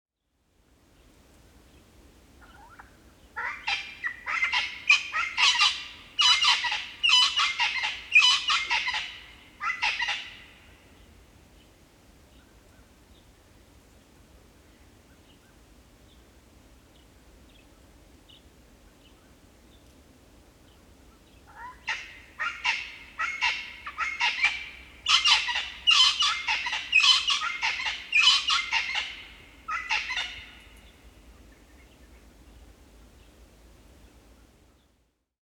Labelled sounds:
Natal Spurfowl (Pternistis natalensis)
- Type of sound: song
- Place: Makhado Local Municipality (near Louis Trichardt), Vhembe District Municipality, Limpopo, South Africa
- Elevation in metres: 1100
- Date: 2023-09-02 02:30